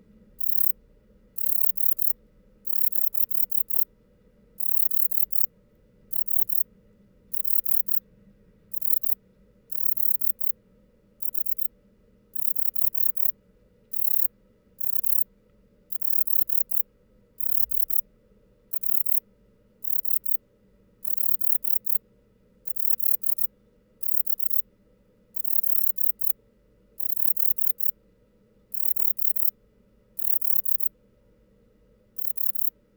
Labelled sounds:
Bicolorana bicolor
- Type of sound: calling song